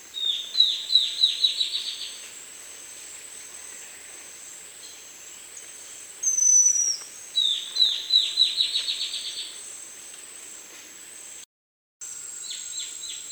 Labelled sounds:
White-eyed Stipplethroat (Epinecrophylla leucophthalma)
- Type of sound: song